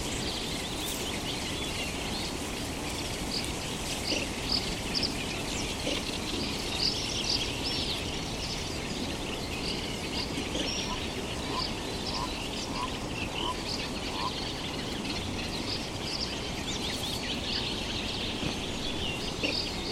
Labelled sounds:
Water Rail (Rallus aquaticus)